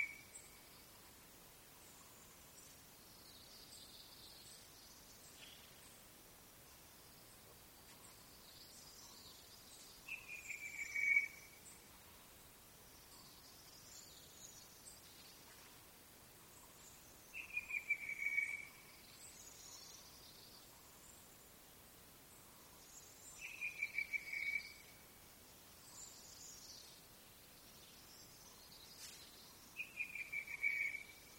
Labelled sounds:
Rusty-breasted Wren-Babbler (Gypsophila rufipectus)